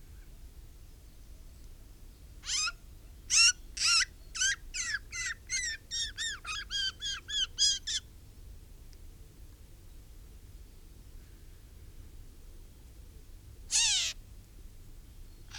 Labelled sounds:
Spotted Nutcracker (Nucifraga caryocatactes)
- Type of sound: song